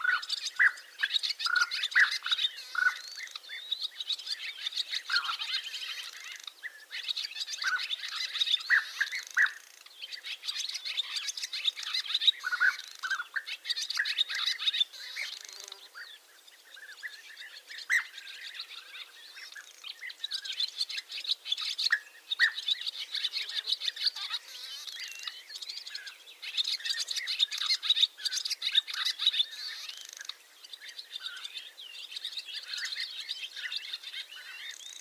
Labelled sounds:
European Bee-eater (Merops apiaster)